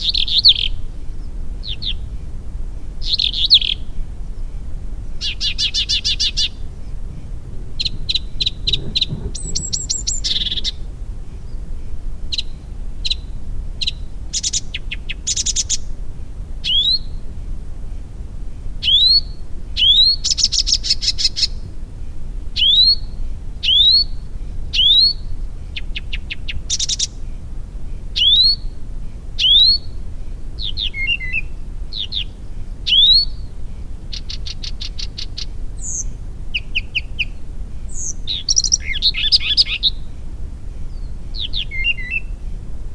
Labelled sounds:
Blyth's Reed Warbler (Acrocephalus dumetorum)
- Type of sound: song